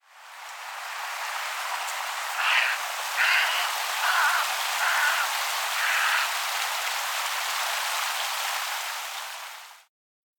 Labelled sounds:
Little Egret (Egretta garzetta)
- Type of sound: call, flight call
- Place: Dublin, Dublin City, County Dublin, Ireland
- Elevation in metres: 0
- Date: 2020-12-24 08:00